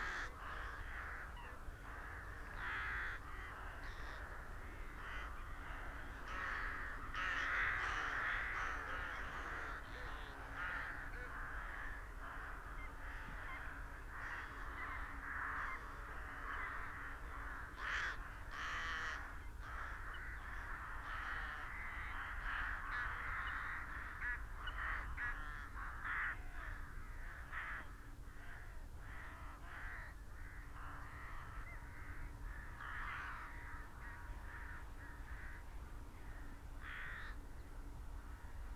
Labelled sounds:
Rook (Corvus frugilegus)